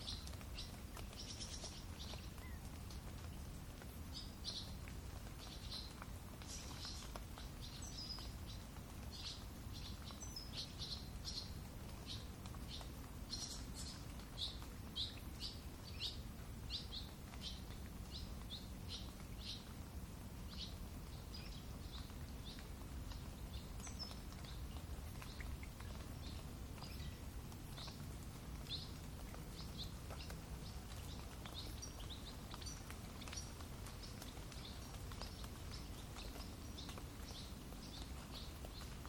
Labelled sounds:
Barn Swallow (Hirundo rustica)